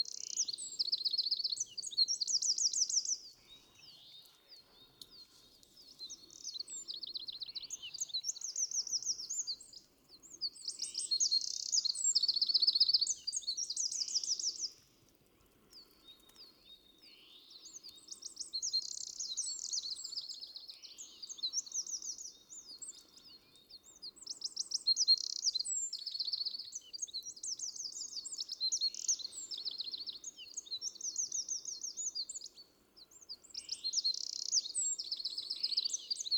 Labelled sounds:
Eurasian Wren (Troglodytes troglodytes)
- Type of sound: song
- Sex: male
- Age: adult
- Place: Helgøya, Ringsaker, Hedmark, Norway
- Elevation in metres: 280
- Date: 2023-04-07 10:58